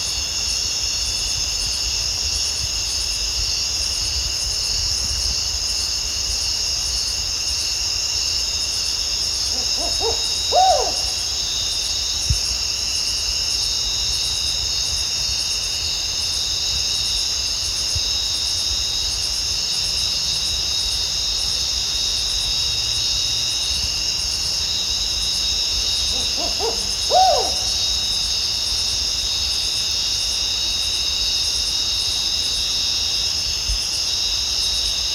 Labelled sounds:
Black-and-white Owl (Strix nigrolineata)